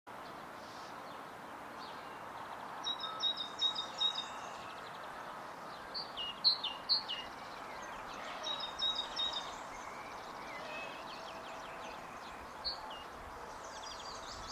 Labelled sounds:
Great Tit (Parus major)
- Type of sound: call, song
- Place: parque del alamillo, sevilla, andalucía, Spain
- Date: 2015-05-10